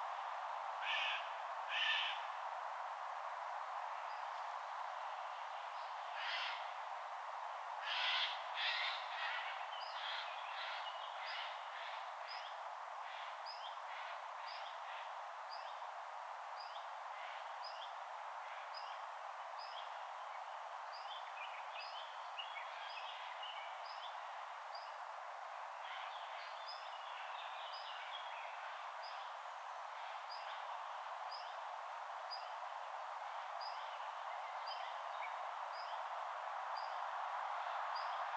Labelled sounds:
Eurasian Jay (Garrulus glandarius)
- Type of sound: call